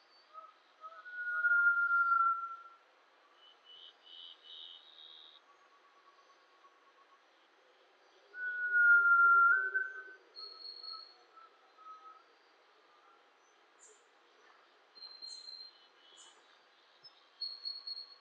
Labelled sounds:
Sunbittern (Eurypyga helias)
- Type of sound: song